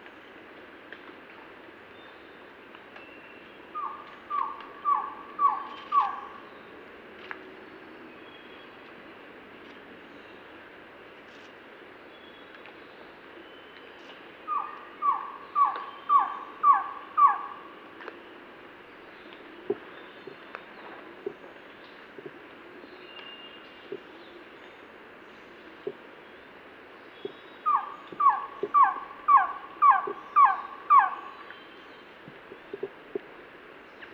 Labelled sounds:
Mountain Trogon (Trogon mexicanus)
- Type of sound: song